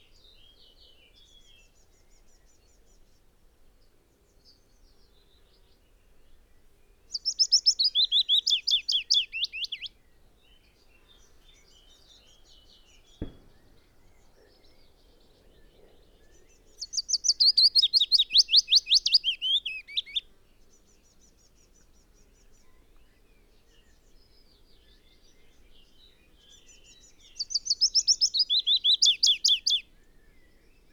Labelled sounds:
Willow Warbler (Phylloscopus trochilus)
- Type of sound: song